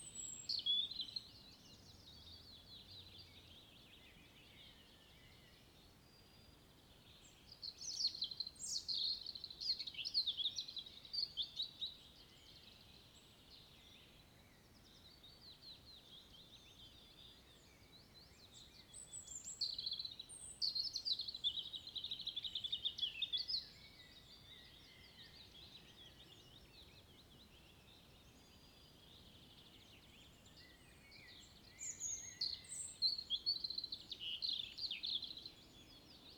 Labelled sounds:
European Robin (Erithacus rubecula)
- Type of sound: song